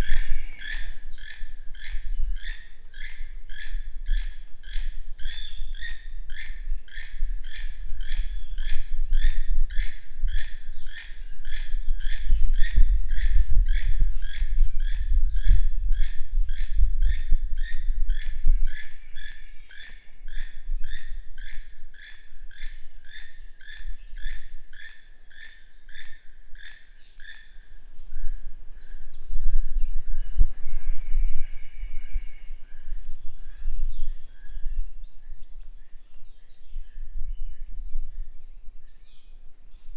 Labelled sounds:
Keel-billed Toucan (Ramphastos sulfuratus)
- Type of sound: song